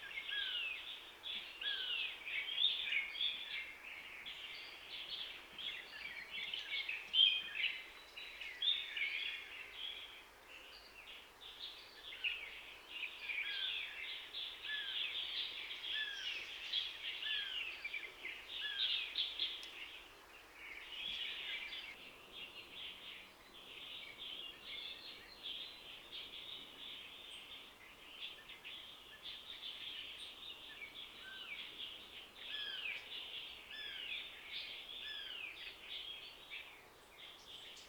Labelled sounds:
Eastern Buzzard (Buteo japonicus)
- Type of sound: call